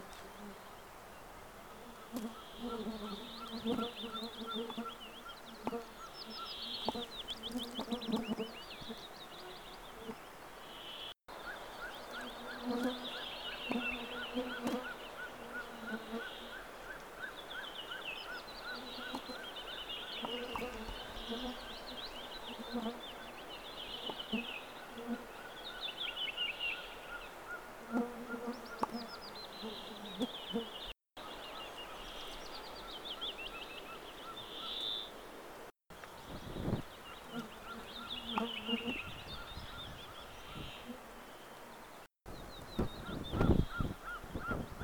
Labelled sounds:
Golden Eagle (Aquila chrysaetos)
- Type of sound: call, flight call
- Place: Inari, Pohjois-Lappi, Lapland, Finland
- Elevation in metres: 340
- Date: 2014-07-08 10:00
- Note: shortened intervals between vocalizations